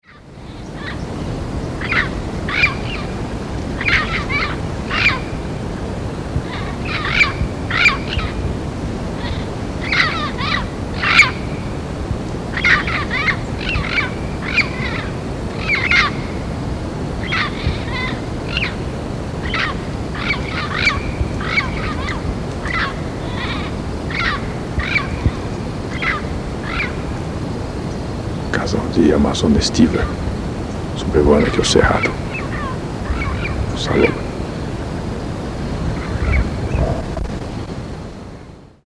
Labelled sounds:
Turquoise-fronted Amazon (Amazona aestiva)
- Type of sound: call, song
- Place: Rio Salobra, Miranda, Mato Grosso do Sul State, Brazil
- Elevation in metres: 120
- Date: 1992-08-09 09:00